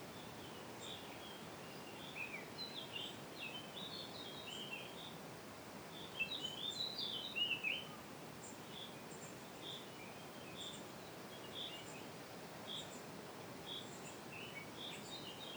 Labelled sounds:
Spotted Flycatcher (Muscicapa striata)